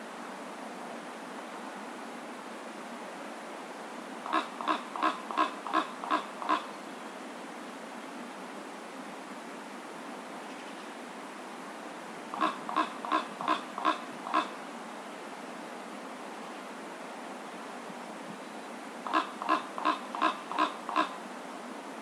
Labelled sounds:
Northern Raven (Corvus corax)